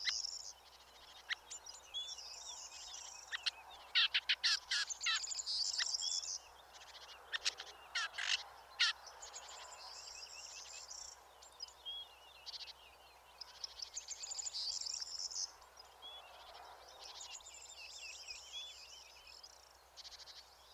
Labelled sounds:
Woodchat Shrike (Lanius senator)
- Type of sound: song